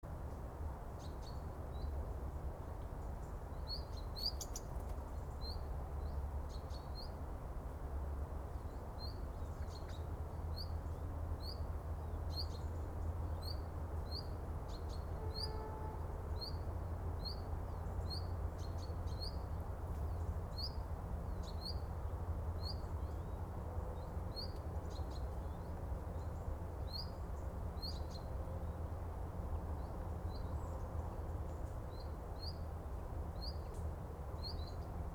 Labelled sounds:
Common Redstart (Phoenicurus phoenicurus)
- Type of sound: call
- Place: Cheboksary, gorod Cheboksary, Республика Чувашская - Чувашия, Russian Federation
- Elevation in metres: 190
- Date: 2013-09-23 14:30